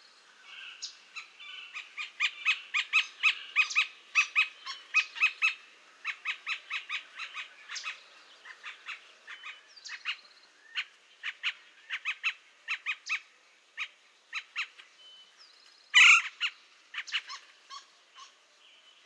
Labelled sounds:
Gila Woodpecker (Melanerpes uropygialis)
- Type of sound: call
- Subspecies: uropygialis
- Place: San Bernardino National Wildlife Refuge, Cochise County, Arizona, United States
- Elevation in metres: 1100
- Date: 2015-06-07 06:47